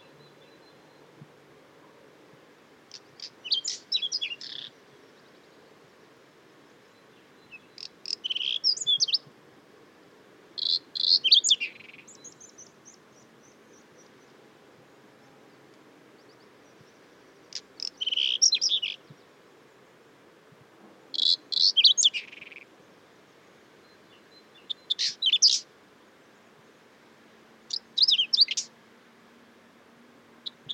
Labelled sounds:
Whinchat (Saxicola rubetra)